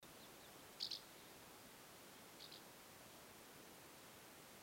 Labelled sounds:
Common House Martin (Delichon urbicum)
- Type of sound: flight call, song
- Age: adult
- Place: Hâble Ault (near Cayeux-sur-Mer), Somme, Hauts-de-France, France
- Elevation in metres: 0
- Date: 2020-07-13 10:00